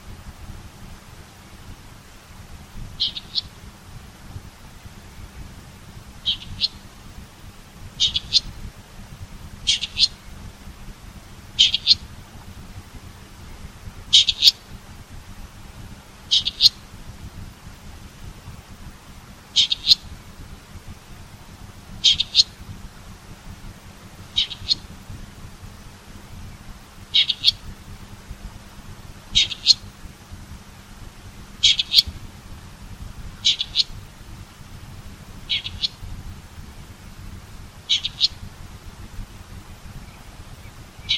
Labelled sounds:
Grey Partridge (Perdix perdix)
- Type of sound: song